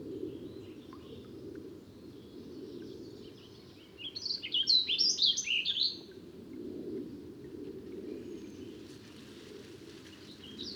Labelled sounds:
Warbling Vireo (Vireo gilvus)
- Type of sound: song